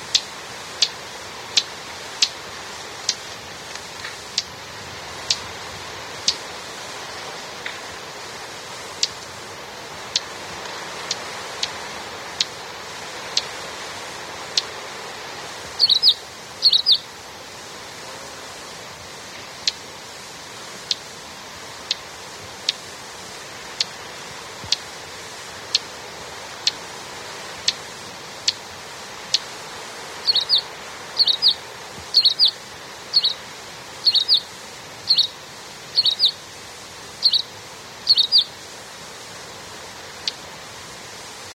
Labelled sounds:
Patagonian Sierra Finch (Phrygilus patagonicus)